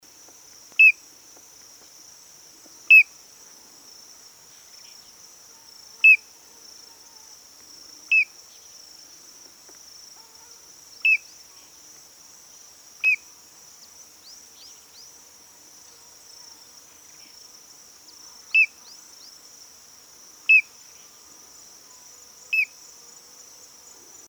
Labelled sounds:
Collared Crescentchest (Melanopareia torquata)
- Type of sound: song
- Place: Mucugê, Chapada Diamantina, Bahia, Brazil
- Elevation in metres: 1000
- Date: 2002-07-19 16:29